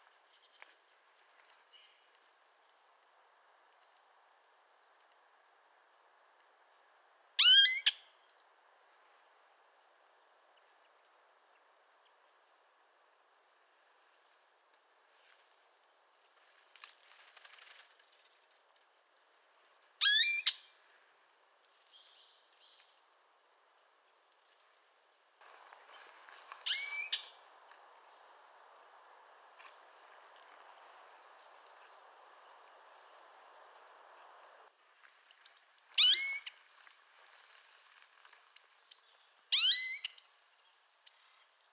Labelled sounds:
Eared Quetzal (Euptilotis neoxenus)